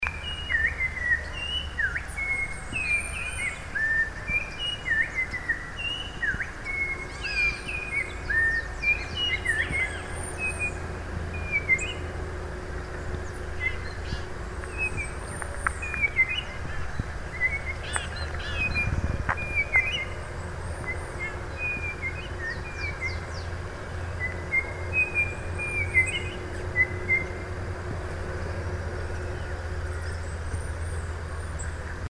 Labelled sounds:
Yellow-backed Oriole (Icterus chrysater)
- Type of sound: call, song
- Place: Moniquirá, Moniquirá, Boyacá, Colombia
- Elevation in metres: 1700
- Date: 2016-11-26 06:17